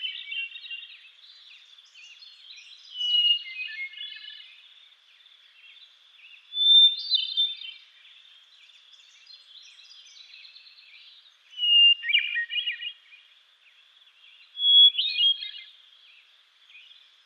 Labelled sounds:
Hermit Thrush (Catharus guttatus)